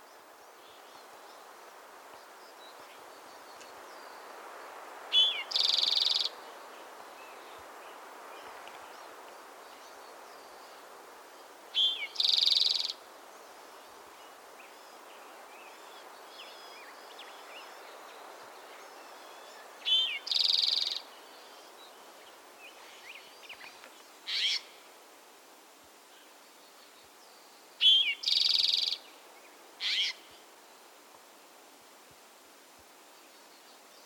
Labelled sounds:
Spotted Towhee (Pipilo maculatus)
- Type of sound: song